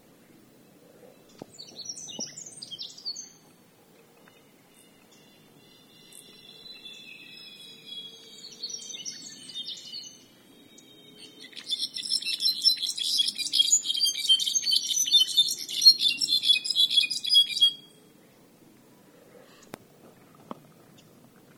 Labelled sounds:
Brown-backed Solitaire (Myadestes occidentalis)
- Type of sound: song